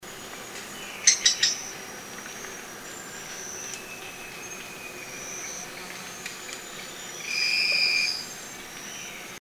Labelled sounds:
Black-and-white Tody-Flycatcher (Poecilotriccus capitalis)
- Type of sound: canto
- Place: Ramal dos Índios - Carajás, Parauapebas-PA, Pará, Brazil
- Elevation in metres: 650
- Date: 2017-04-05 06:40
- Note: habitat:Amazônia - Centro Xingu; recorder:Sony PCM-M10; microphone:Sennheiser ME-066; volume setting:6.; weather:Nublado